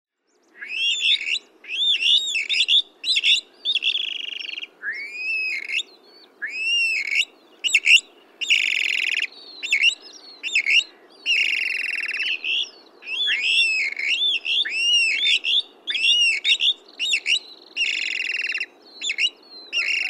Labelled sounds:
Plumbeous Rail (Pardirallus sanguinolentus)
- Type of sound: song
- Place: Quetalmahue, Chiloé, X Región, Chile
- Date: 2018-12-05 08:30